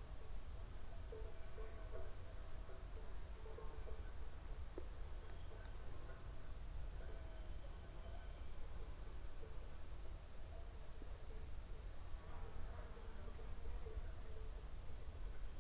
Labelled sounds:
Northern Raven (Corvus corax)
- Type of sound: call